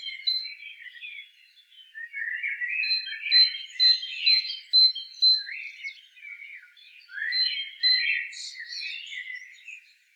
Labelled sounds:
Great Tit (Parus major)
- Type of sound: song